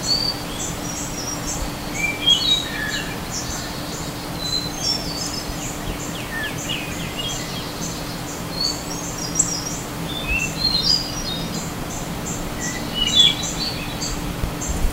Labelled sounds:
Hermit Thrush (Catharus guttatus)
- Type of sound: song